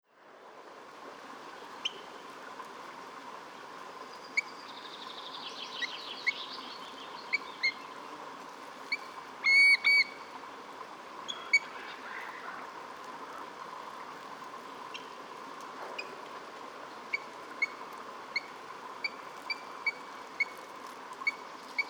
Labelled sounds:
Little Grebe (Tachybaptus ruficollis)
- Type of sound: alarm call
- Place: Paradissjön, Skövde, Västergötland, Sweden
- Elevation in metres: 130
- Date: 2018-06-12 14:37